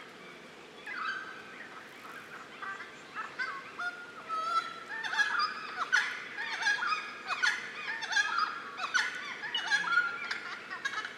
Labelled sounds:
Noisy Friarbird (Philemon corniculatus)